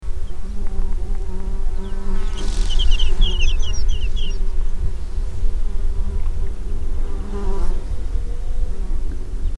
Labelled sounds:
Altai Accentor (Prunella himalayana)
- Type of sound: flight call
- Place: Mud Hut, Chopta/Chamoli, Uttarakhand, India
- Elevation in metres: 3450
- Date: 2018-03-18 10:14
- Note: Flock of five or six birds, flying up and rapidly settling again on snow slabs. No calls made while feeding